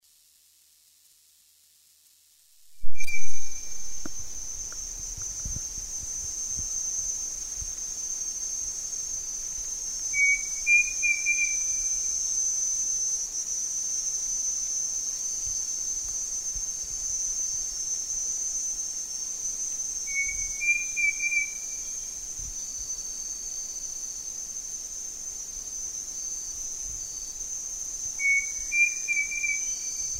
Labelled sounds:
Pavonine Cuckoo (Dromococcyx pavoninus)
- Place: RNA Arrierito Antioqueño, Anorí, Antioquia, Colombia
- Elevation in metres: 1400
- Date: 2010-01-25 17:50